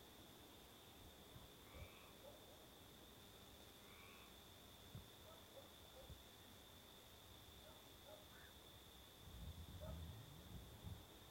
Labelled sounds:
Tawny Owl (Strix aluco)
- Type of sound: song